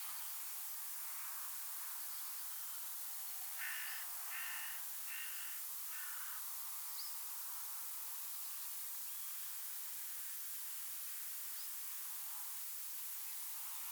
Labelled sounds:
Black Kite (Milvus migrans)